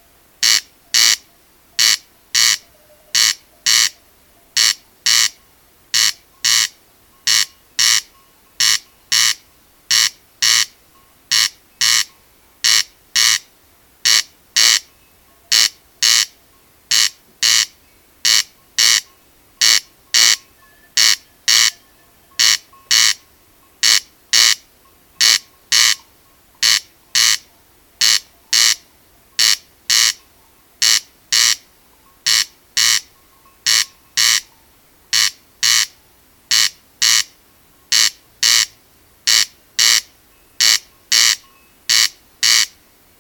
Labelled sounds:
Corn Crake (Crex crex)
- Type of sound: song